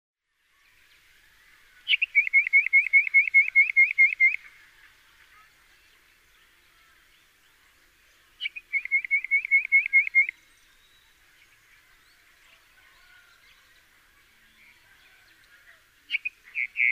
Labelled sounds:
Madagascar Swamp Warbler (Acrocephalus newtoni)
- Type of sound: call, song
- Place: Tsarasaotra park, Antananarivo, Madagascar
- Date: 2012-10-15 10:00